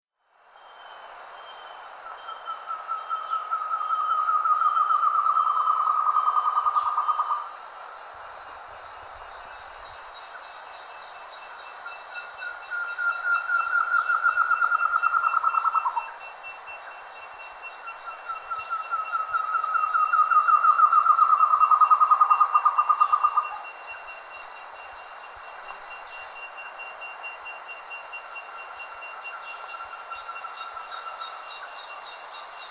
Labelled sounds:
White-tailed Trogon (Trogon chionurus)
- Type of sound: song
- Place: RNA El Paujil, Santander, Colombia
- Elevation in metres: 310
- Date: 2011-02-02 09:30